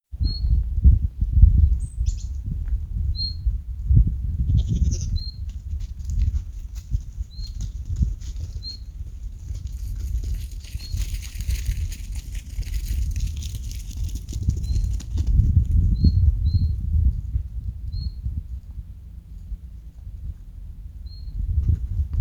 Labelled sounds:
Great Tit (Parus major)
- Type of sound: call, imitation, mimicry/imitation
- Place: Gemeinde Frauenkirchen, Neusiedl am See, Burgenland, Austria
- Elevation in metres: 120
- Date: 2021-01-19 12:00